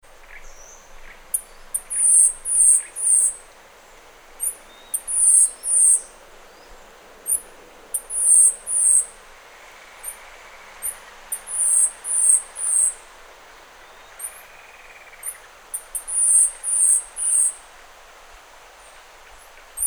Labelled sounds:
Pectoral Sparrow (Arremon taciturnus)
- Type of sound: canto
- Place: Mata do Pau Ferro, Areia-PB, Paraíba, Brazil
- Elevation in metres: 570
- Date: 2014-09-26 08:15
- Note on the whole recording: remarks:Aparentemente, canto mais acelerado; perch-height:0-2m; distance to observer:5m; habitat:Mata Atlântica; recorder:Sony PCM-M10; microphone:Sennheiser ME-066; volume setting:??; weather:Ensolarado